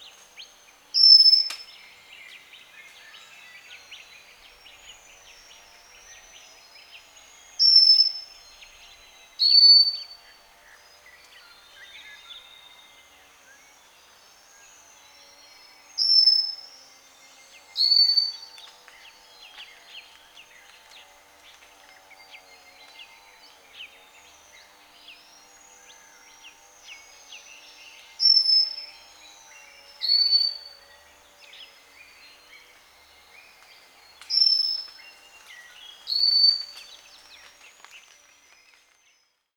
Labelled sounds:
Pygmy Cupwing (Pnoepyga pusilla)
- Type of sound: song